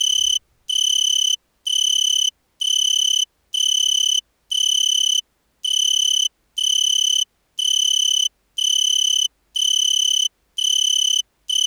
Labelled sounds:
Tree Cricket (Oecanthus pellucens)
- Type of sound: calling song